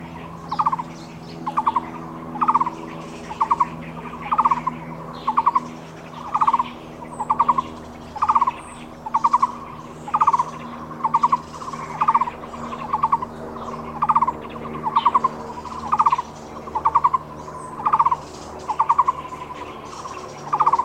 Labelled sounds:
Taiwan Barbet (Psilopogon nuchalis)
- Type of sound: song
- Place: Nuannuan, Taiwan
- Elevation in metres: 280
- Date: 2020-04-06 10:30